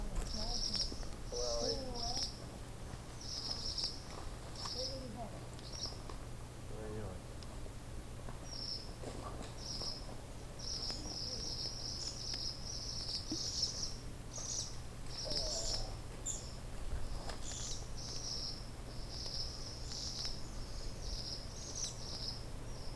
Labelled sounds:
Ryukyu Minivet (Pericrocotus tegimae)
- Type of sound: call
- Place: Amami Nature Forest, Amami-Oshima, Kagoshima Prefecture, Japan
- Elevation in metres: 220
- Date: 2023-05-20 16:30